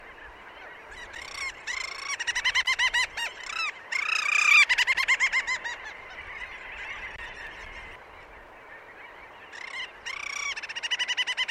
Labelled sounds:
Little Auk (Alle alle)
- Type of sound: call, flight call, song
- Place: Bjørndalen, Longyearbyen, Norway
- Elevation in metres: 200
- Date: 2014-06-02 04:00
- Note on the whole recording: H6 Telinga placed in breeding colony